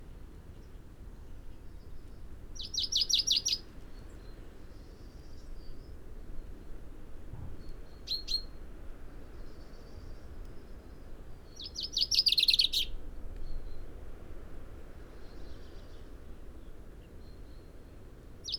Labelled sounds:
Common Chaffinch (Fringilla coelebs)
- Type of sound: song
- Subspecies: coelebs
- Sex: male
- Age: adult
- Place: Ryedale District, (near West Lutton), North Yorkshire, England, United Kingdom
- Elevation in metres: 90
- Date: 2021-02-17 08:05